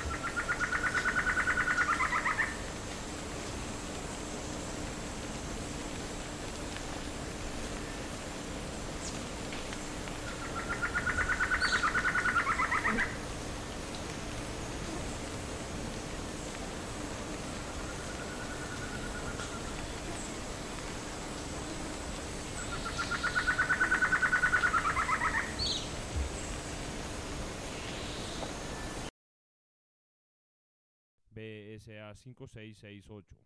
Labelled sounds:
Amazonian Antshrike (Thamnophilus amazonicus)